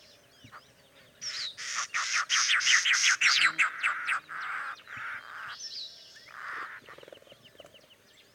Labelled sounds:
Yucatan Wren (Campylorhynchus yucatanicus)
- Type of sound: call
- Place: Las Coloradas Rd, Yucatan, Mexico
- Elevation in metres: 10
- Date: 2016-08-13 07:30